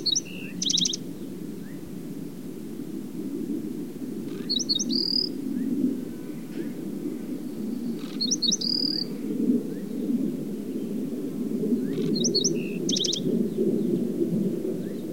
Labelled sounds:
Black-throated Sparrow (Amphispiza bilineata)
- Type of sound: song